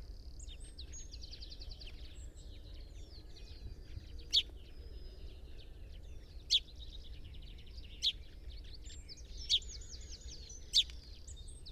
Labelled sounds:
Eurasian Tree Sparrow (Passer montanus)
- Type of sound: call